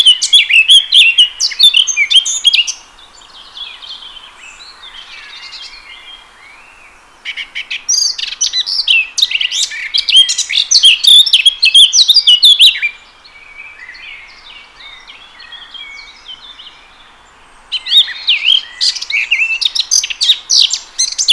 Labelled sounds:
Eurasian Blackcap (Sylvia atricapilla)
- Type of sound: song